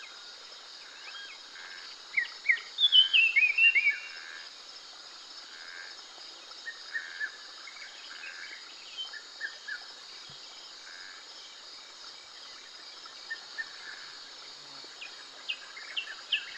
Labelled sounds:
Moustached Grass Warbler (Melocichla mentalis)
- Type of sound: song
- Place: Mad Man's crossing, Jimbe drainage, North-western province, Zambia
- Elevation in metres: 1200
- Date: 2019-09-22 17:00
- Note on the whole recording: Song in late afternoon, in semi-open disturbed habitat